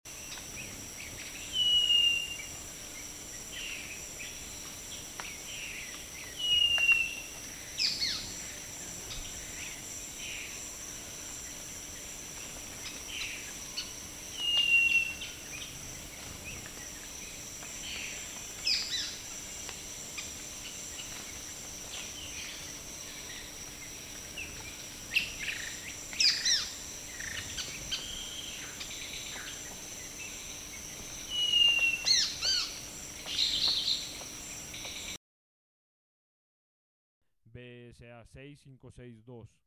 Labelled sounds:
Tawny-crowned Greenlet (Tunchiornis ochraceiceps)
- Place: PNN Chiribiquete, cunaré- Amú, Colombia
- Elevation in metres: 350
- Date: 2001-01-02